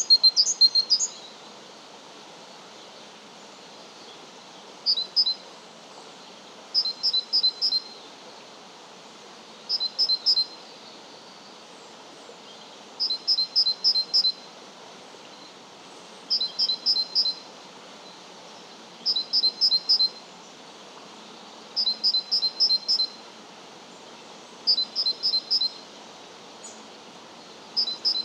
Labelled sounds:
Great Tit (Parus major)
- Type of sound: song